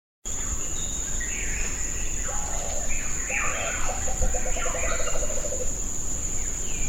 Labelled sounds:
Island Bronze-naped Pigeon (Columba malherbii)
- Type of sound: song
- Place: Pico Papagaio, Principe, Sao Tome
- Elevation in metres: 600
- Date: 2013-04-23 11:00
- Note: XC132997 is the exact recording. This one has been adjusted for volume